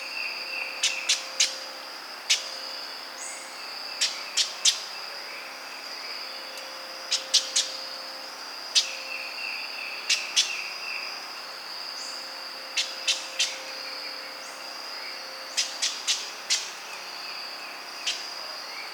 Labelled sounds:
Wedge-billed Woodcreeper (Glyphorynchus spirurus)
- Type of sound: call
- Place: Brownsweg, Brokopondo, Suriname
- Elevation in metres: 480
- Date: 2019-02-25 00:00